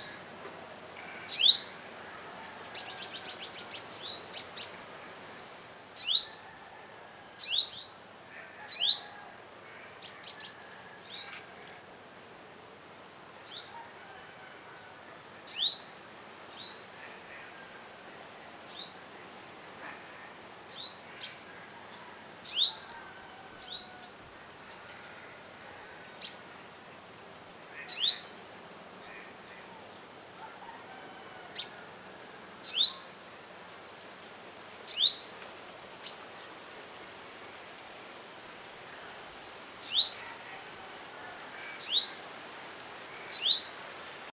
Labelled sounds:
Olive-backed Sunbird (Cinnyris jugularis)
- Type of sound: call